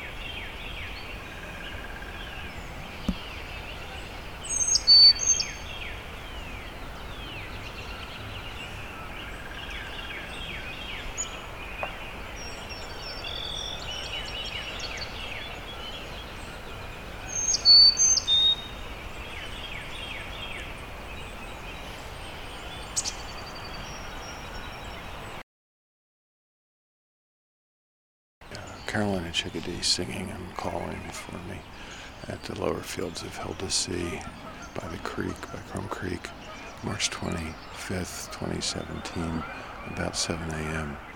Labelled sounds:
Carolina Chickadee (Poecile carolinensis)